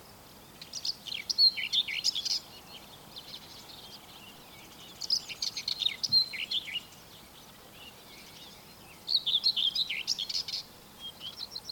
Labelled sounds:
Common Whitethroat (Curruca communis)
- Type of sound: song